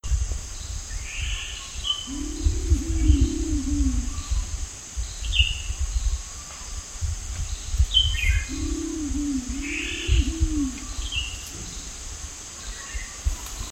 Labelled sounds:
Green Imperial Pigeon (Ducula aenea)
- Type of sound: song
- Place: Chidiyatapu Botanical Park, Port Blair, Andaman Island, India
- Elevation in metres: 11
- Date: 2022-03-25 12:32